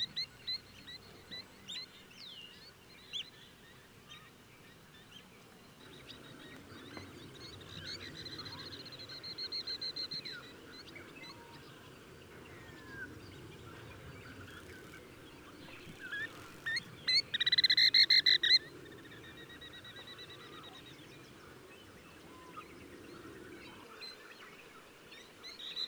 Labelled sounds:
Grey Pratincole (Glareola cinerea)
- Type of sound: parades et poursuites